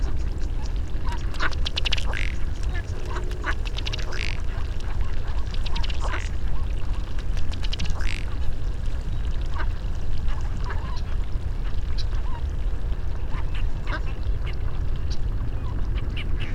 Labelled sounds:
Ruddy Duck (Oxyura jamaicensis)
- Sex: male
- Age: adult
- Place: San Francisco Peninsula (near Sunnyvale), Santa Clara County, California, United States
- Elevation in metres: 0
- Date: 2021-07-06 08:30